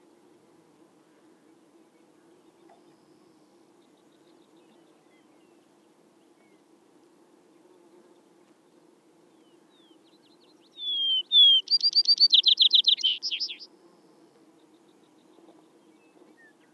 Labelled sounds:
Vesper Sparrow (Pooecetes gramineus)
- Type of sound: song